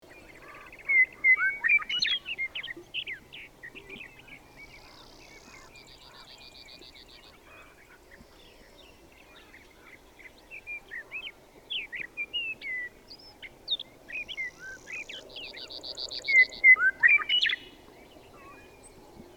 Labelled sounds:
Western Meadowlark (Sturnella neglecta)
- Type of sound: song
- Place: Diamond, Harney County, Oregon, United States
- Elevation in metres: 1300
- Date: 2014-05-25 06:30